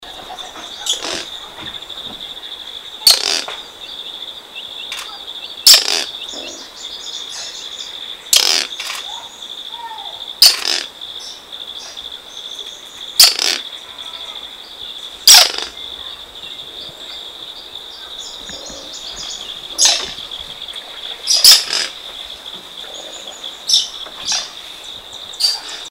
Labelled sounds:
Blue Coua (Coua caerulea)
- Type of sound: call
- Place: Chez Arol, Masoala NP, Madagascar
- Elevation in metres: 200
- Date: 2013-12-06 06:30